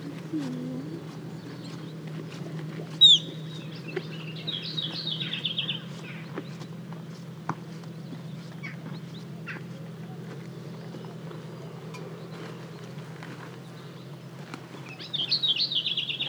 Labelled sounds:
Lesser Whitethroat (Curruca curruca)
- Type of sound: song